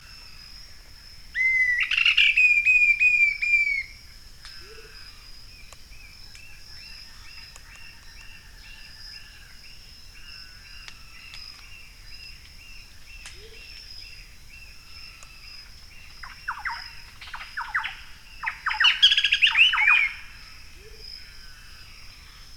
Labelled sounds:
Dusky-tailed Flatbill (Ramphotrigon fuscicauda)
- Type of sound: song
- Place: Rio Cristalino Jungle Lodge, Mato Grosso, Brazil
- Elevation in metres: 200
- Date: 2005-07-25 07:30
- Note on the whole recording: ID certainty 100%. (Archiv. tape 375 side A track 20 seq. C)